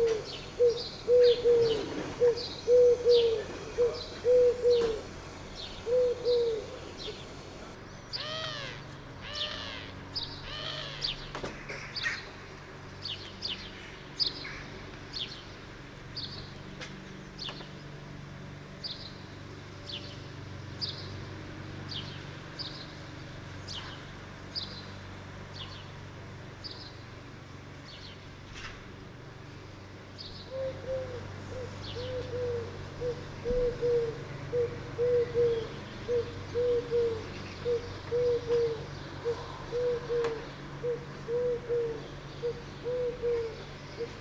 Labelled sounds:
Eurasian Collared Dove (Streptopelia decaocto)
- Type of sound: song